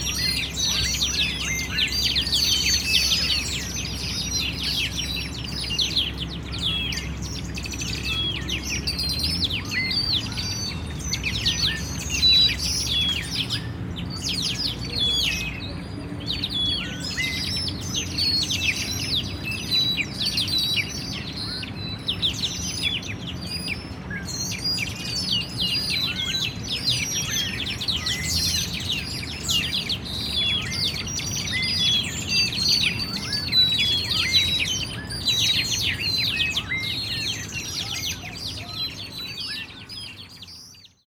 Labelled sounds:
Scrub Blackbird (Dives warczewiczi)